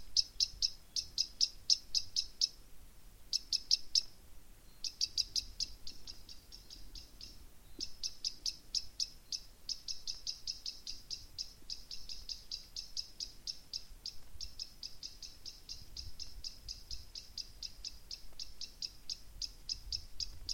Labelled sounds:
Scarlet-tufted Sunbird (Nectarinia johnstoni)
- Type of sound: call